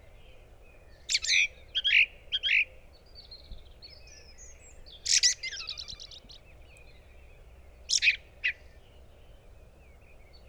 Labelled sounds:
Ring Ouzel (Turdus torquatus)
- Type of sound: song